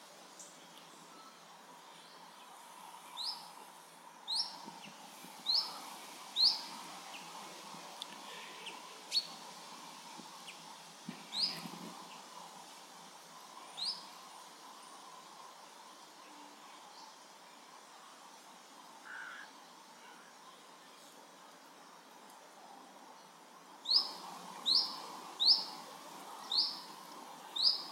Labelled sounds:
Common Chiffchaff (Phylloscopus collybita)
- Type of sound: call